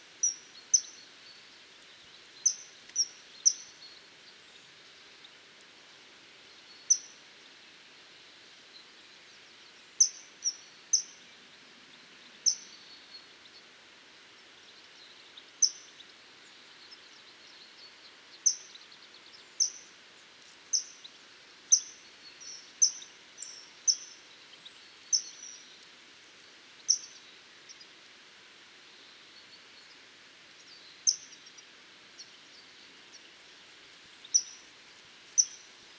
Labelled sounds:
Common Kingfisher (Alcedo atthis)
- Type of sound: song